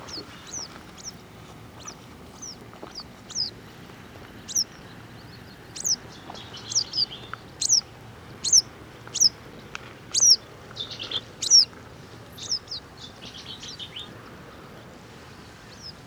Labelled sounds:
Western Yellow Wagtail (Motacilla flava)
- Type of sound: flight call, slightly rolled
- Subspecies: flava
- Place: Héliport CROSS Gris Nez (near Audinghen), Pas-de-Calais, Hauts-de-France, France
- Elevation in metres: 50
- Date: 2023-09-08 09:00